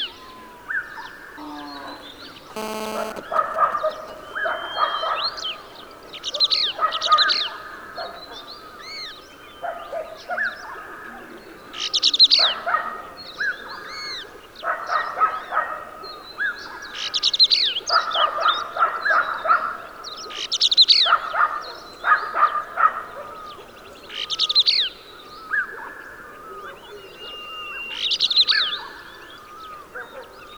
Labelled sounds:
Streaked Laughingthrush (Trochalopteron lineatum)
- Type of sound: song